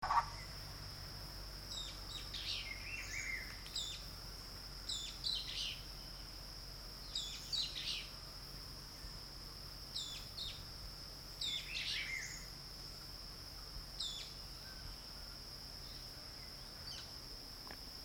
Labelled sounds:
Social Flycatcher (Myiozetetes similis)
- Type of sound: song
- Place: El Zamorano, San Antonio de Oriente, Departamento de Francisco Morazán, Honduras
- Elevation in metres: 750
- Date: 2017-08-27 07:30